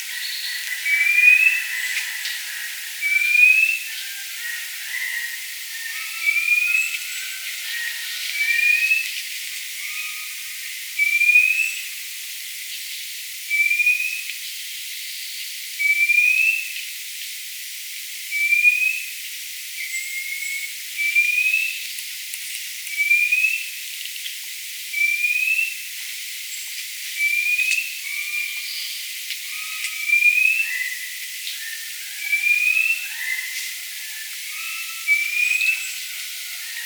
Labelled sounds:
Streaked Wren-Babbler (Gypsophila brevicaudata)
- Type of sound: song
- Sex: male
- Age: adult
- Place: Soraipung, Dehing Patkai Wildlife Sanctuary, Assam, India
- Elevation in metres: 170
- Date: 2024-02-10 09:30